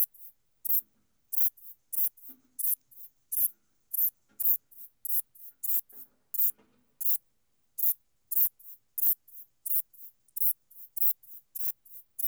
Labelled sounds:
Ephippiger diurnus
- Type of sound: calling song